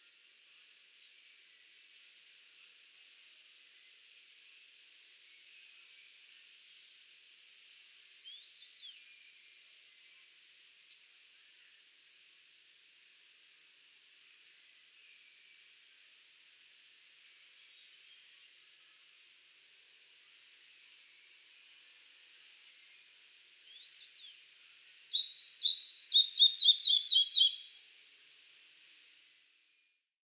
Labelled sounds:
Red-breasted Flycatcher (Ficedula parva)
- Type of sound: song